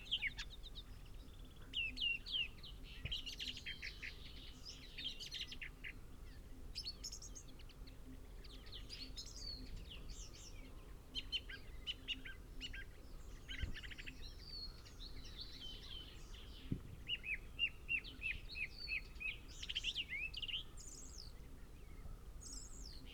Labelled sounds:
Song Thrush (Turdus philomelos)
- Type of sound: song